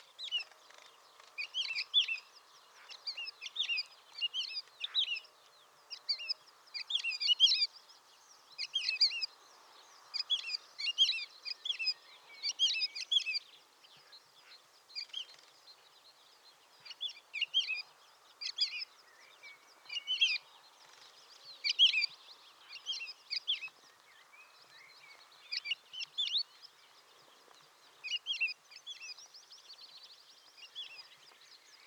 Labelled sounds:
Woodlark (Lullula arborea)
- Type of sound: alarm call, call, flight call
- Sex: female
- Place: La Chaumusse, Jura, Bourgogne-Franche-Comté, France
- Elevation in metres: 800
- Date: 2021-04-25 07:00